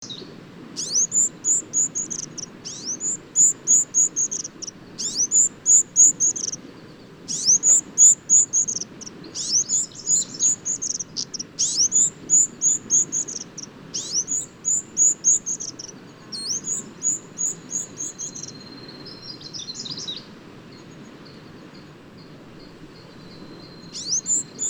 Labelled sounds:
Common Jery (Neomixis tenella)
- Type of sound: song
- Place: Vohibinany, Toamasina, Madagascar
- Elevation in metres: 10
- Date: 2010-11-23 08:00